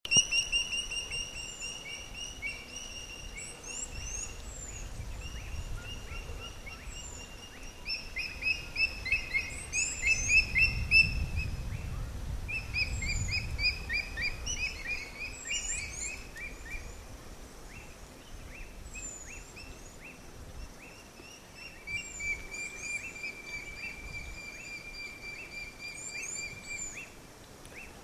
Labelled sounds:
Pale-billed Hornbill (Lophoceros pallidirostris)
- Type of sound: song
- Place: Lazy J Ranch, Lusaka, Zambia
- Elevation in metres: 1311
- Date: 2012-06-23
- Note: Flock of 15 birds i Miombo woodland